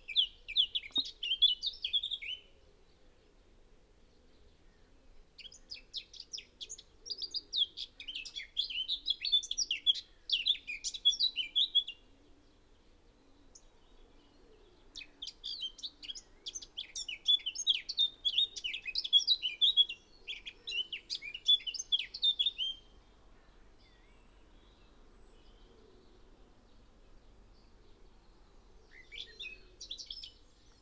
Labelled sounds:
Eurasian Blackcap (Sylvia atricapilla)
- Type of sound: song